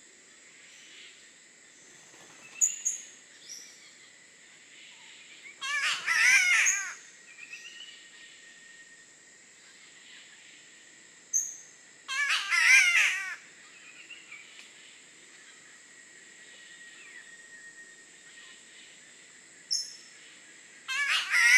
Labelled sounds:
Spotted Catbird (Ailuroedus maculosus)